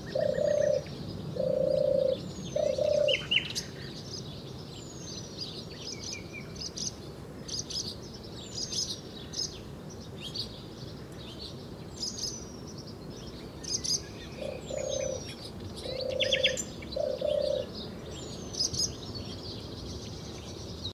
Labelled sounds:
European Turtle Dove (Streptopelia turtur)
- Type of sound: song